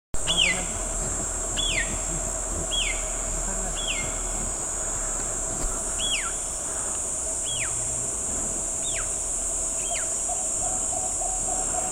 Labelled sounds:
Greater Vasa Parrot (Coracopsis vasa)
- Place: Vohiparara Section, Ranomafana National Park, Madagascar
- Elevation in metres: 1100
- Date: 2021-01-13 17:15